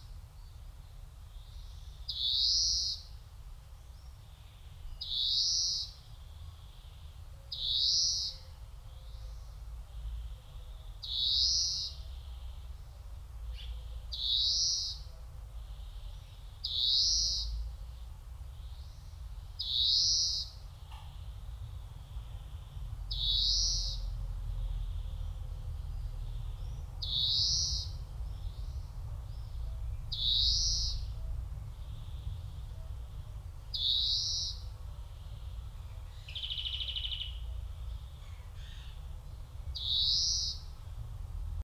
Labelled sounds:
European Greenfinch (Chloris chloris)
- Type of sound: song